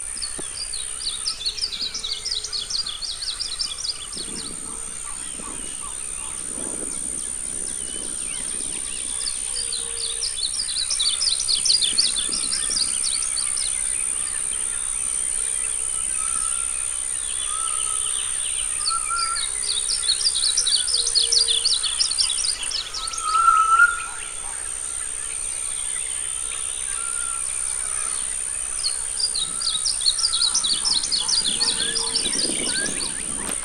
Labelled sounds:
Varied Bunting (Passerina versicolor)
- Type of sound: song
- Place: La Pesca area, Tamaulipas, Mexico
- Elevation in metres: 0
- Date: 2000-06-10 07:00
- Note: ID certainty 100%. (Archiv. tape 105 side B track 11 seq. A)